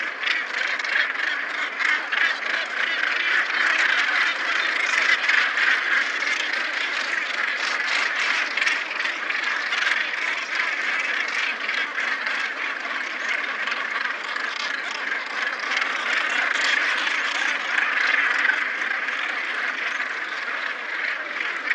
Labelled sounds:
Northern Gannet (Morus bassanus)
- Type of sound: call